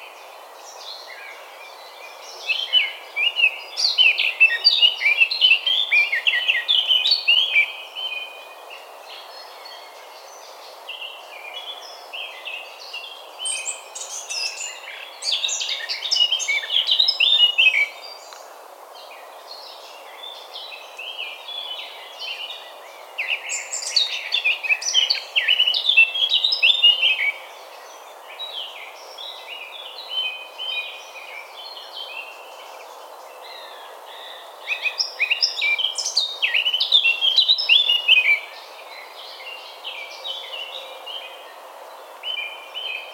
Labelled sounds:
Eurasian Blackcap (Sylvia atricapilla)
- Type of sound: song